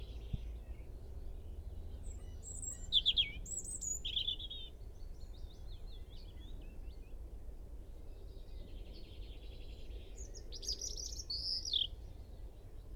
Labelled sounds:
European Robin (Erithacus rubecula)
- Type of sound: song
- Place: Ryedale District (near Helperthorpe), North Yorkshire, England, United Kingdom
- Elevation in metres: 90
- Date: 2016-04-28 07:52